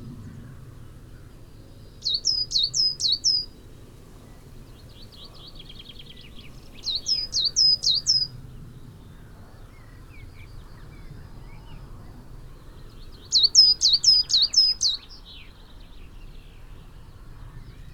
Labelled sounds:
Coal Tit (Periparus ater)
- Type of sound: song